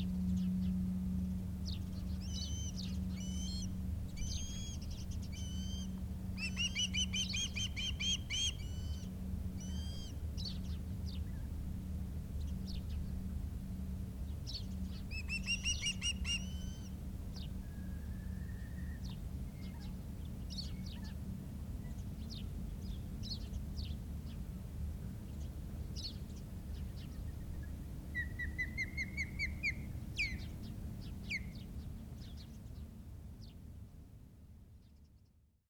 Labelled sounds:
Western Osprey (Pandion haliaetus)